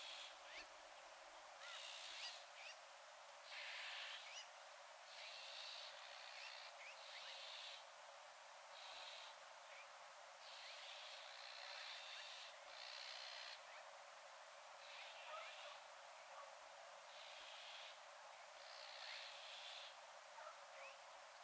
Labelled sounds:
Iberian Magpie (Cyanopica cooki)
- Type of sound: call